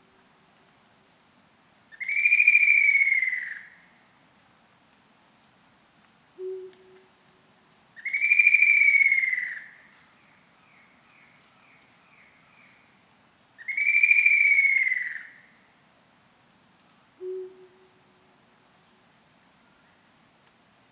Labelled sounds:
Yellow-billed Kingfisher (Syma torotoro)
- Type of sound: song